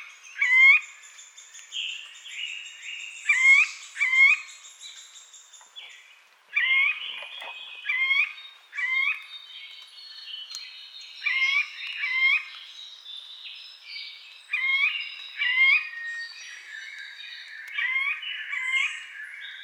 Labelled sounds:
Ruddy Foliage-gleaner (Clibanornis rubiginosus)
- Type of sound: call